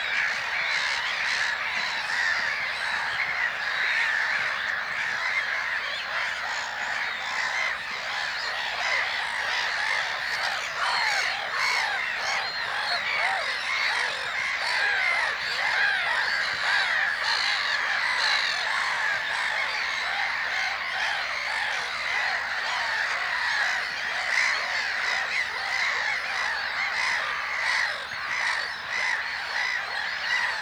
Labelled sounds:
Black-headed Gull (Chroicocephalus ridibundus)
- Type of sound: call